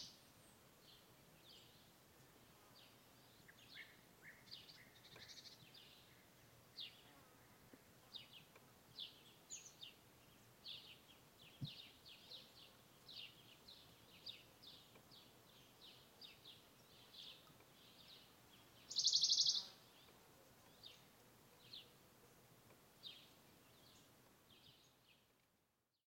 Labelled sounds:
Western Bonelli's Warbler (Phylloscopus bonelli)
- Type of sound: song